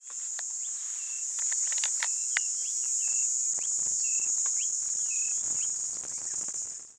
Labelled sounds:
Greater Honeyguide (Indicator indicator)
- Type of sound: song
- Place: Mwea NR, Embu County, Kenya
- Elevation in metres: 1000
- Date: 2022-05-14 11:30